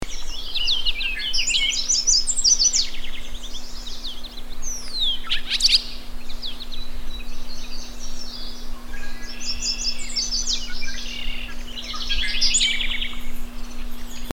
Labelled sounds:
Bobolink (Dolichonyx oryzivorus)
- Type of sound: song
- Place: 3 km south of Fishing Lake, SK, Canada
- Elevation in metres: 3
- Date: 2013-06-21 17:51